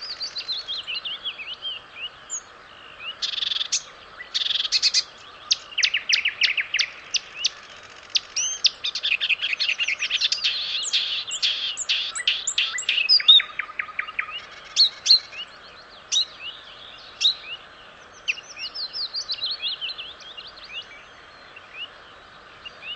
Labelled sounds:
Marsh Warbler (Acrocephalus palustris)
- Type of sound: song